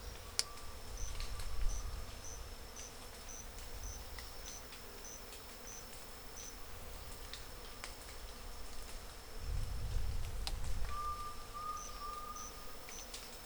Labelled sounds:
Undulated Tinamou (Crypturellus undulatus)
- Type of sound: song